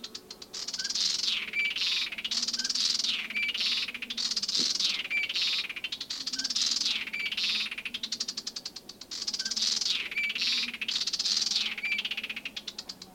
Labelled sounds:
Apolinar's Wren (Cistothorus apolinari)
- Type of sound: duet